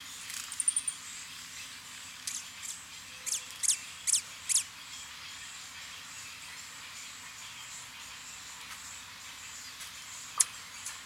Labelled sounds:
Green-throated Carib (Eulampis holosericeus)
- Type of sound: call
- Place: Castries, St Lucia
- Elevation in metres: 20
- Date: 2005-07-12 12:00
- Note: chasing Orthorhynchus cristatus in flight